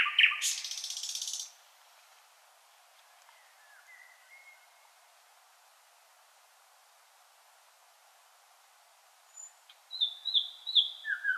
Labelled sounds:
Thrush Nightingale (Luscinia luscinia)
- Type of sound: song